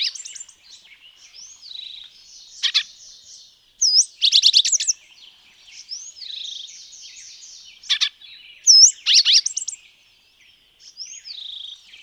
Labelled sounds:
Oaxaca Sparrow (Aimophila notosticta)
- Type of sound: dawn song